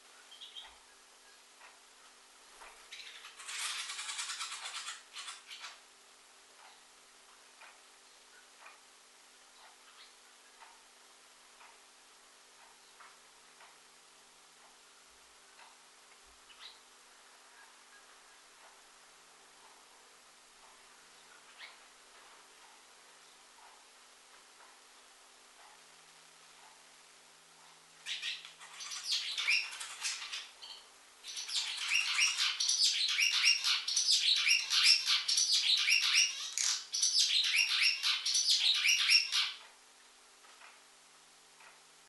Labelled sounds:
Barn Swallow (Hirundo rustica)